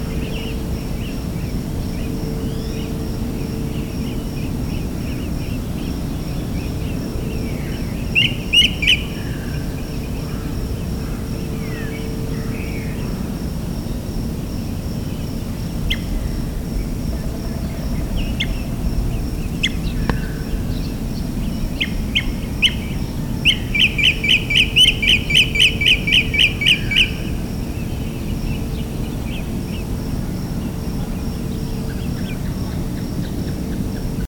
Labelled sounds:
Blue-throated Bee-eater (Merops viridis)
- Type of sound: call